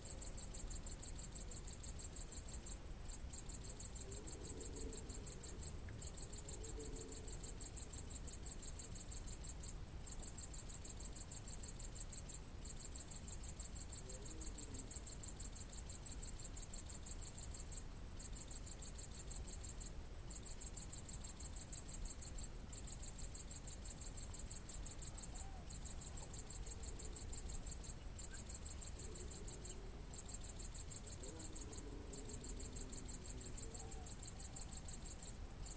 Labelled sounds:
Great Green Bush-cricket (Tettigonia viridissima)
- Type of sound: song